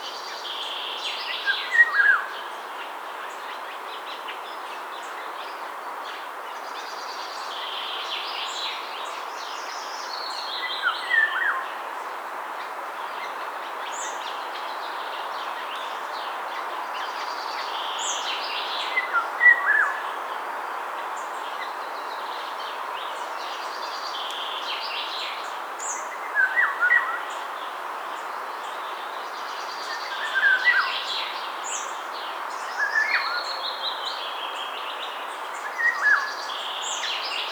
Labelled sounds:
Eurasian Golden Oriole (Oriolus oriolus)